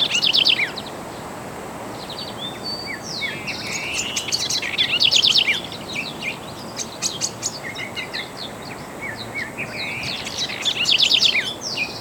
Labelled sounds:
Blue-grey Saltator (Saltator coerulescens)